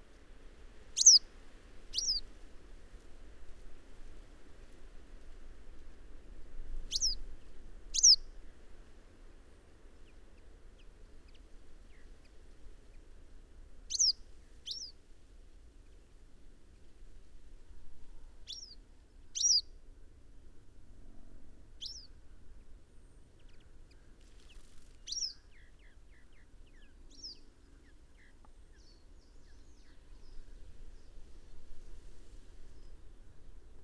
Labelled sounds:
Western Yellow Wagtail (Motacilla flava)